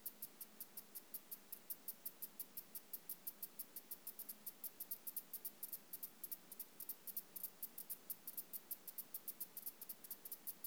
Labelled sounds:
Pacific Ducetia (Ducetia japonica)
- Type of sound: calling song